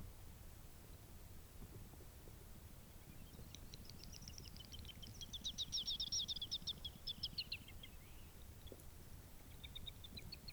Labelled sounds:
Great Snipe (Gallinago media)
- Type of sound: song